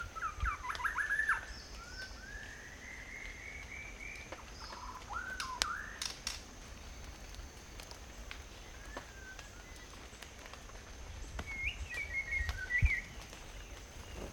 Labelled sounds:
White-crowned Shama (Copsychus stricklandii)
- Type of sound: song
- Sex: male
- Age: adult
- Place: Beluran District (near Beluran), Bahagian Sandakan, Sabah, Malaysia
- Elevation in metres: 700
- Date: 2023-03-26 15:06